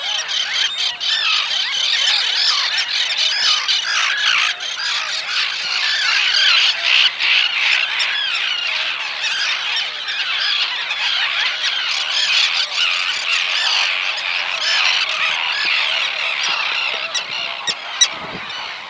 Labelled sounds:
Common Tern (Sterna hirundo)
- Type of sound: alarm call, call, flight call
- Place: Lansargues, Hérault, Occitanie, France
- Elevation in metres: 0
- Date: 2017-07-22 20:00